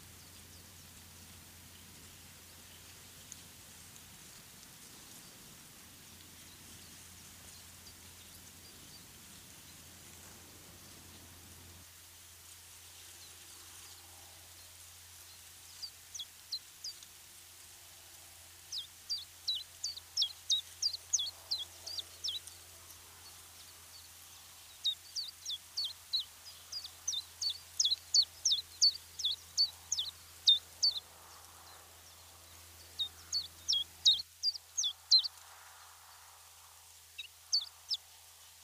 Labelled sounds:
Common Chiffchaff (Phylloscopus collybita)